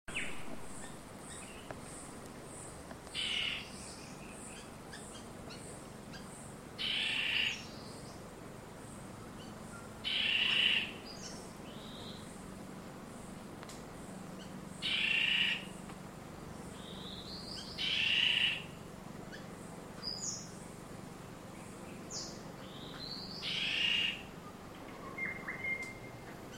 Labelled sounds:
Varied Triller (Lalage leucomela)
- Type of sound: call
- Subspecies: leucomela
- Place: Cassowary House, Kuranda, Queensland, Australia
- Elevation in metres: 360
- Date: 2015-04-19 13:00
- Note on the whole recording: Calling in foliage close to house